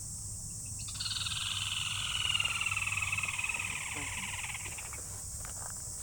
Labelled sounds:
Ruddy Crake (Laterallus ruber)
- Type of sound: call
- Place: Cancún, Benito Juárez, Quintana Roo, Mexico
- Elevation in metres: 0
- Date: 2020-09-18 17:00